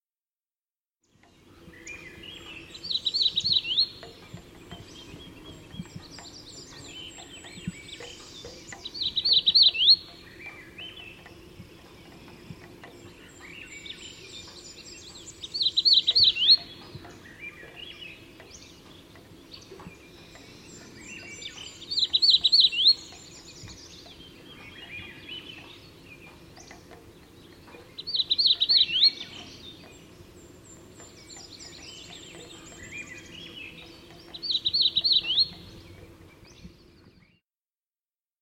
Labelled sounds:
Magnolia Warbler (Setophaga magnolia)
- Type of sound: song
- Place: Fraser-Fort George F (near Upper Fraser), Fraser-Fort George, British Columbia, Canada
- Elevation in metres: 650
- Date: 2018-06-08 11:00
- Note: The last note of this song is a bit abnormal - I was initially second guessing my ID until I got eyes in the bird. Bird was calling roadside from mid-story in a stand of large spruce trees. It had just started to rain